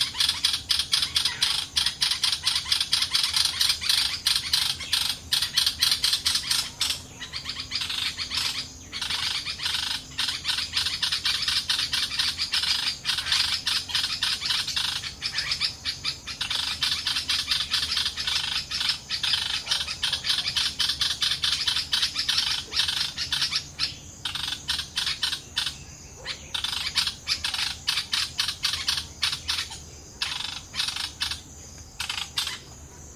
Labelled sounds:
White-browed Robin-Chat (Cossypha heuglini)
- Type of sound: alarm call